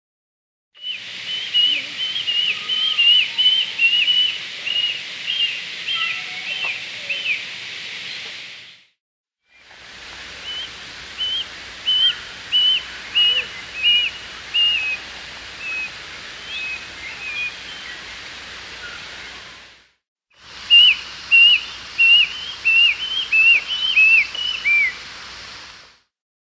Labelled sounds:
Brush Cuckoo (Cacomantis variolosus)
- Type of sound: song
- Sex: female, male
- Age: adult
- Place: Tari village, Southern Highlands, Papua New Guinea
- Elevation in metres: 1700
- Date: 1993-10-05 09:00
- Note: Birds were counter singing side-by-side so I assumed a mated pair